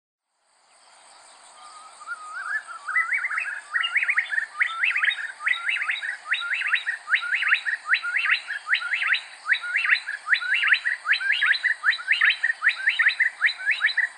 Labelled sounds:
Stone Partridge (Ptilopachus petrosus)
- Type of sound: song
- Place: Tujering, Gambia
- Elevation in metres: 20
- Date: 2018-06-28 18:00